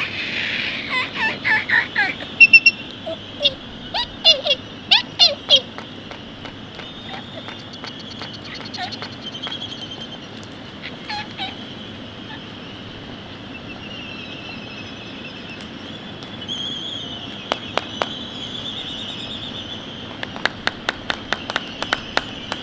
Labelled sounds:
Laysan Albatross (Phoebastria immutabilis)